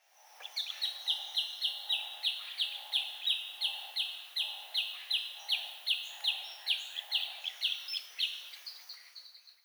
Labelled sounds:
Yellow-whiskered Greenbul (Eurillas latirostris)
- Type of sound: call
- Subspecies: latirostris
- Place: Ol Donyo Sabuk National Park, Machakos, Kenya
- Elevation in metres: 2000
- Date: 2019-06-02 12:00
- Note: Calling (alarm?) from tangles at mid-height